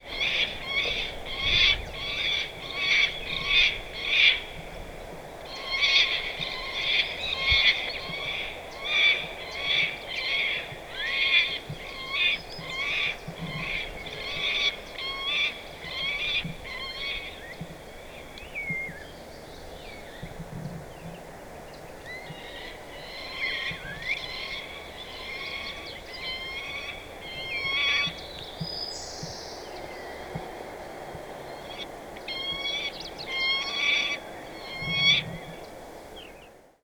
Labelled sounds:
Peregrine Falcon (Falco peregrinus)
- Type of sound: call
- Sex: female, male
- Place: Wadi Salvadora, Israel
- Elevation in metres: -140
- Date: 2016-03-05 08:30
- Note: territorial pair flying along cliff